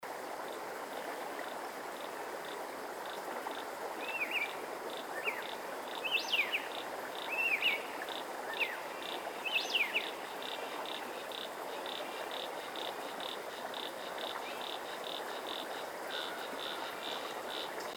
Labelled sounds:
Black-faced Monarch (Monarcha melanopsis)
- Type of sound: call
- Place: Royal National Park, New South Wales, Australia
- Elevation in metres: 50
- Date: 2013-12-01 19:30
- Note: Recorded by the hacking river in the Royal National Park. Taken from a 40 minute recording in which I left the microphone on one of the small sand banks in the river and went and sat on another larger sand bank about 30 metres away on the edge of the river